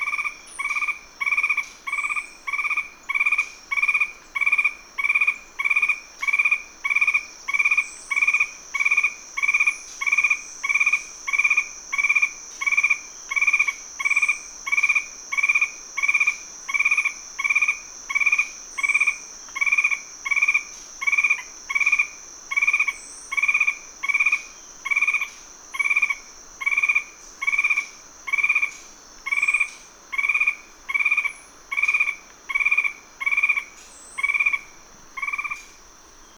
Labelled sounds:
Tatama Tapaculo (Scytalopus alvarezlopezi)
- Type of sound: song